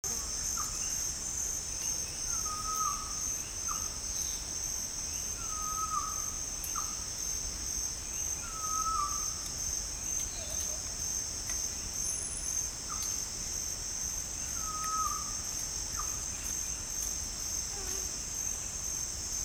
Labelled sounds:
Pavonine Quetzal (Pharomachrus pavoninus)
- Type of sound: song
- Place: Centro de Investigación y Conservación de Río Los Amigos (CICRA), Peru
- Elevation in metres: 260
- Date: 2018-06-30 07:00